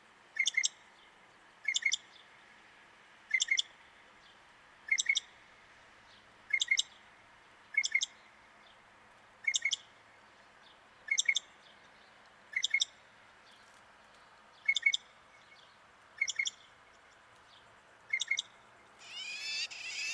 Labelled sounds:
Loggerhead Shrike (Lanius ludovicianus)